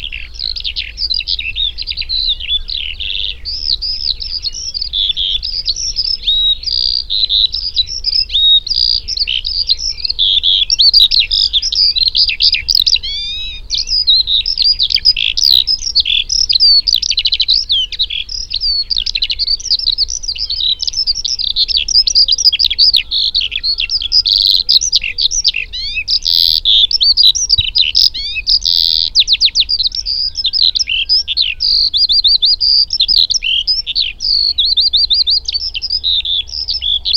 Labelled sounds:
Eurasian Skylark (Alauda arvensis)
- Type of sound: song